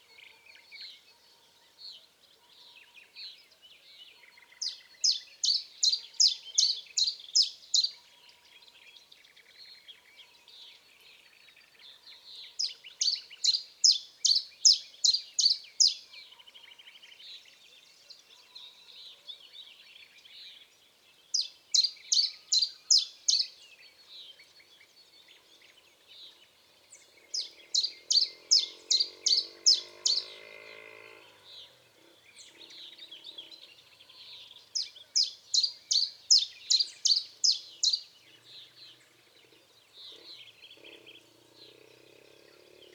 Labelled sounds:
Common Chiffchaff (Phylloscopus collybita)
- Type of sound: song